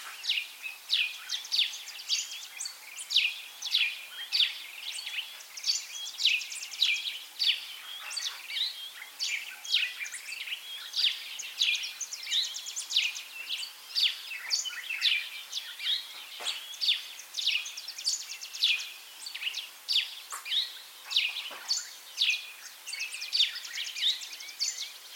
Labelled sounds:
Kenya Sparrow (Passer rufocinctus)
- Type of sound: song
- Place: Lake Elementaita, Kenya
- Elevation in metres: 1800
- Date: 2011-11-23 07:00
- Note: Recorded near the shore of Lake Elementaita, James Bradley solved the ID on this recording!